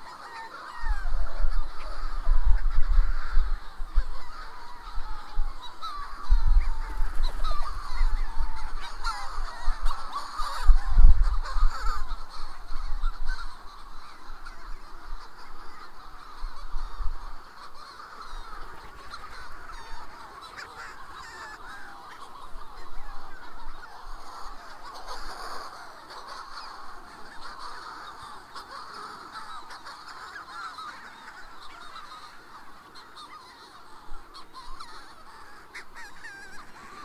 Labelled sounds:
Manx Shearwater (Puffinus puffinus)